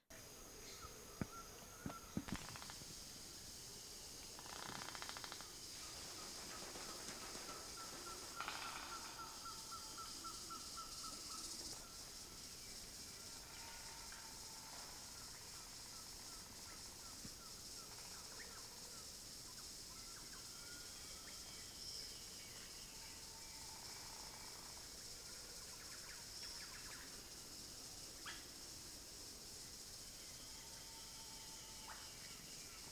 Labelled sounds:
White-throated Toucan (Ramphastos tucanus)
- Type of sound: song
- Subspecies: cuvieri
- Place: Centro de Investigaciones Ecológicas La Macarena. Río Duda, Macarena, Meta, Colombia
- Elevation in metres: 500
- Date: 1993-12-02